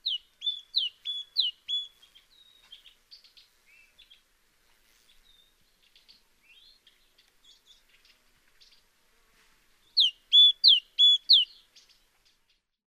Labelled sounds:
Great Tit (Parus major)
- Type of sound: song